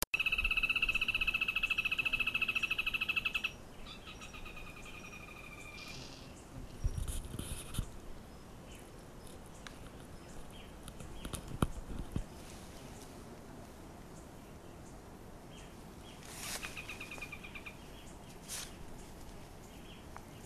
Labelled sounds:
Bolivian Tapaculo (Scytalopus bolivianus)
- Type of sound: song
- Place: Urpuma, Sandillani, PNN Cotapata, La Paz, Bolivia
- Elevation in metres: 1950